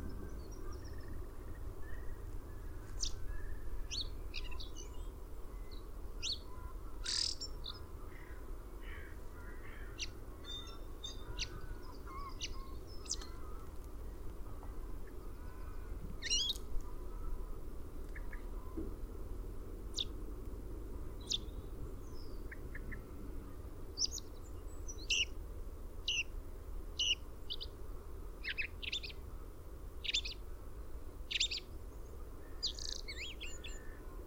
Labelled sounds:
Common Blackbird (Turdus merula)